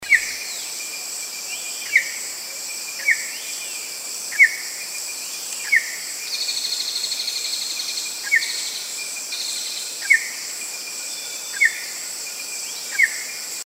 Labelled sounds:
Black-winged Oriole (Oriolus nigripennis)
- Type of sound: call
- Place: Bobiri Butterfly Reserve, Ghana
- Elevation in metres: 300
- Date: 2010-03-09